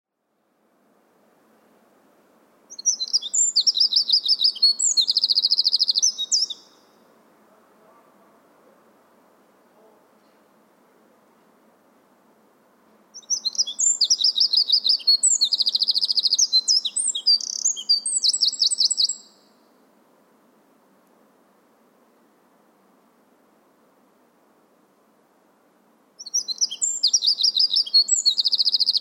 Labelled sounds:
Eurasian Wren (Troglodytes troglodytes)
- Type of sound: song
- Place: Diezerpoort, Zwolle, Overijssel, Netherlands
- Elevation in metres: 2
- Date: 2013-12-29 1:15
- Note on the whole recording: The bird kept singing for at least 20 minutes in the middle of the night